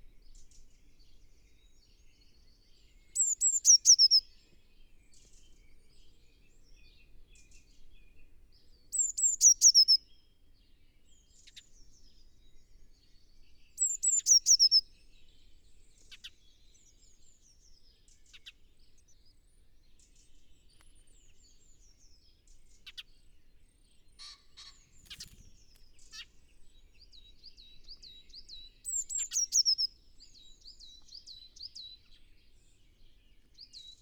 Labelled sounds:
Coal Tit (Periparus ater)
- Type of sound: song